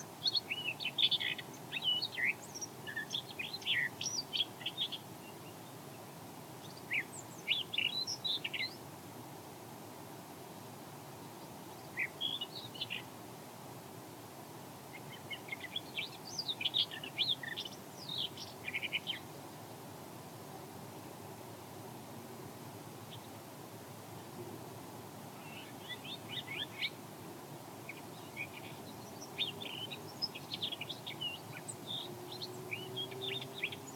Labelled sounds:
Common Whitethroat (Curruca communis)
- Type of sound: song